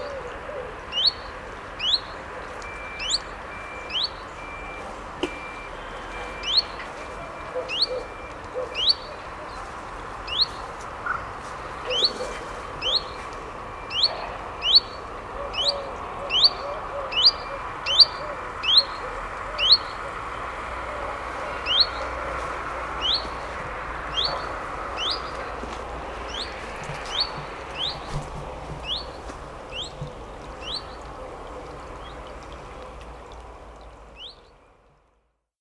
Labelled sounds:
Common Chiffchaff (Phylloscopus collybita)
- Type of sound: call